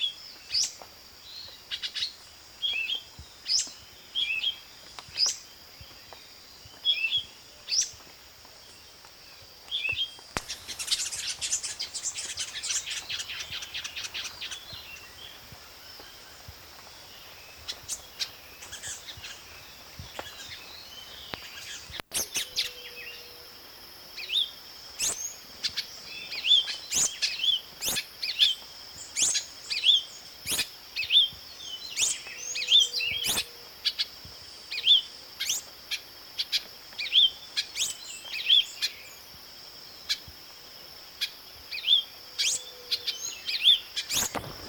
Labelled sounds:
Scarlet-rumped Tanager (Ramphocelus passerinii)